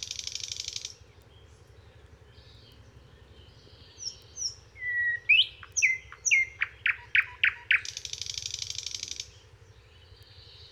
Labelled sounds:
Thrush Nightingale (Luscinia luscinia)
- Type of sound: song